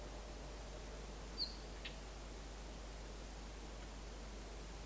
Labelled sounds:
Northern Wheatear (Oenanthe oenanthe)
- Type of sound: call
- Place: Põlde (near Kaasiku), Saue Parish, Harju maakond, Estonia
- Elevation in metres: 40
- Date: 2021-04-30 03:30